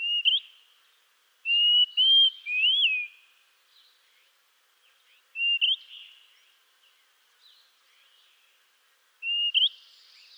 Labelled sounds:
Greater Pewee (Contopus pertinax)
- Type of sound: song